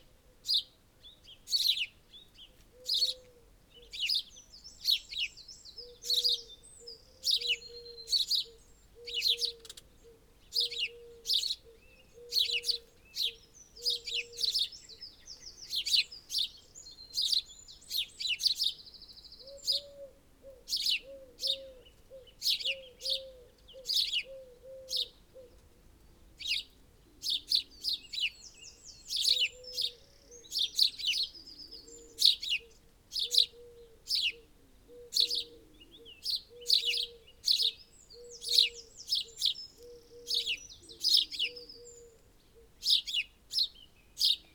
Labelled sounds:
House Sparrow (Passer domesticus)
- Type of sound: call